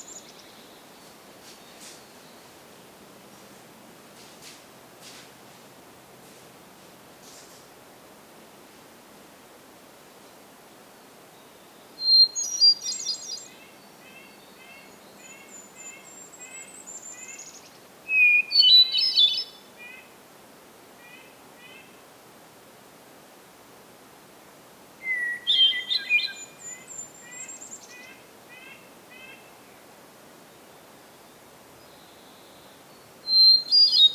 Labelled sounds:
Hermit Thrush (Catharus guttatus)
- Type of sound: song